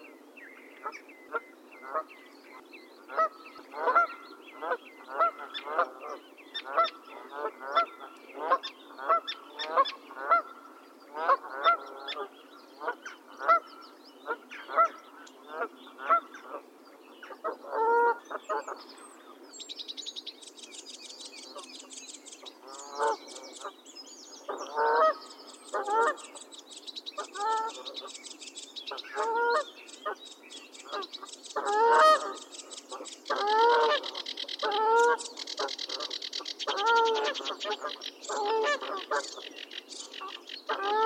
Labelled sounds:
Canada Goose (Branta canadensis)